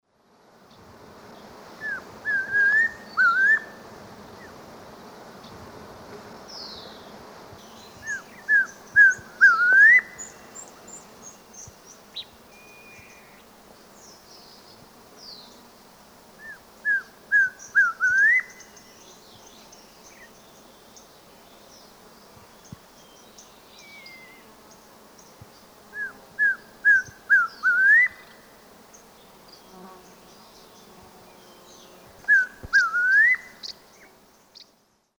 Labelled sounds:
Watkins's Antpitta (Grallaria watkinsi)
- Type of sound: song
- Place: Loja: Celica-Macará road, Ecuador
- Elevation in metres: 1200